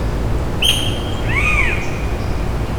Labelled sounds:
Squirrel Cuckoo (Piaya cayana)
- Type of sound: song
- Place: Costa del Este, near Panama City, Panama
- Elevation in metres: 0
- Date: 2018-10-21 09:20